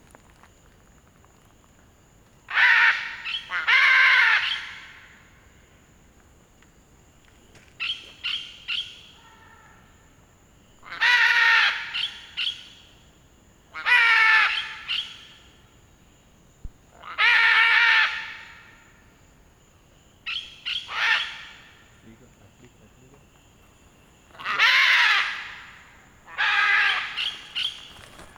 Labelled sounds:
Red-and-green Macaw (Ara chloropterus)
- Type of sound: call
- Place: Boven Suriname, Sipaliwini, Suriname
- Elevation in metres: 80
- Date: 2017-12-02 09:17
- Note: Perched in a tall tree, second bird nearby